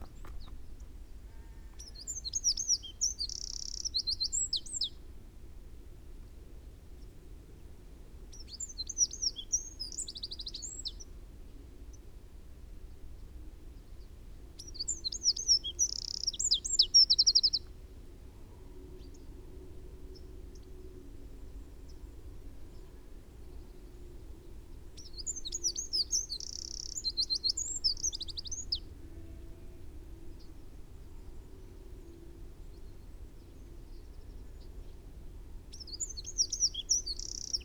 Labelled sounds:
Eurasian Wren (Troglodytes troglodytes)
- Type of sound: song
- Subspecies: troglodytes
- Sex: male
- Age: adult
- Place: Ryedale District (near West Lutton), North Yorkshire, England, United Kingdom
- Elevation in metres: 100
- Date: 2021-10-27 08:19
- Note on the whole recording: Wren song ... not edited ... background noise ... and distant sheep